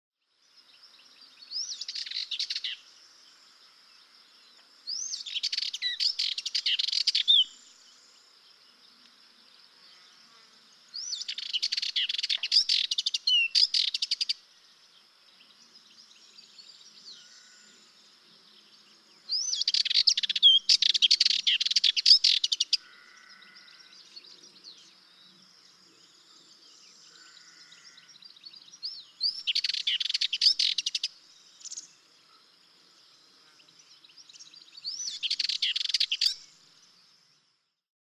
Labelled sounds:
Sardinian Warbler (Curruca melanocephala)
- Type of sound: song
- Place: Santiago Maior, Alandroal, Évora, Portugal
- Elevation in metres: 220
- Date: 2018-05-05 11:00